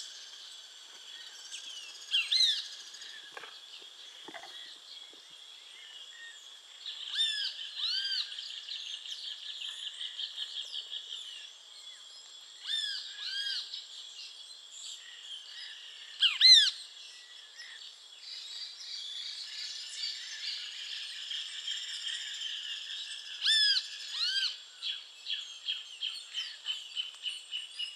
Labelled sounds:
Guira Cuckoo (Guira guira)